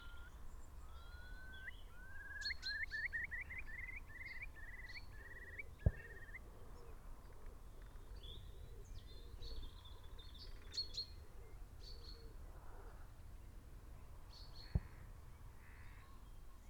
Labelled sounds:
Eurasian Curlew (Numenius arquata)
- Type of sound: call, flight call, song
- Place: Ryedale District (near West Heslerton), North Yorkshire, England, United Kingdom
- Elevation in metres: 160
- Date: 2016-04-12 07:25
- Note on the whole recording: Curlew calls and song ... not filtered ... parabolic ... background noise